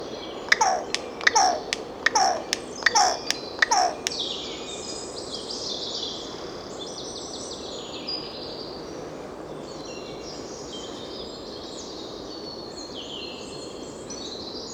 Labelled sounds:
Carrion Crow (Corvus corone)
- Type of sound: k-kow, song
- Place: Ville-d'Avray, Hauts-de-Seine, Île-de-France, France
- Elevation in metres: 130
- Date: 2020-03-19 06:30